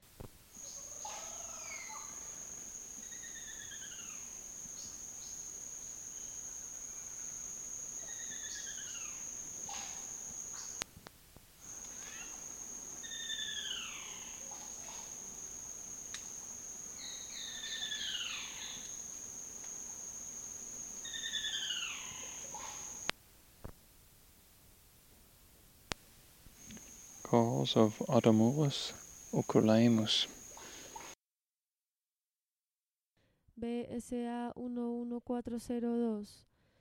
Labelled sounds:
Buff-throated Foliage-gleaner (Automolus ochrolaemus)
- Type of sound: song
- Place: Huila, San Agustin, Colombia
- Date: 1990-12-18